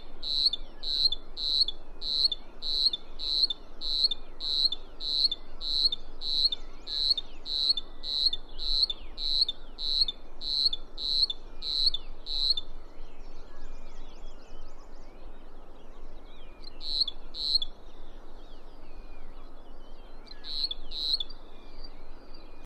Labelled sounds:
Russet Bush Warbler (Locustella mandelli)
- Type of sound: song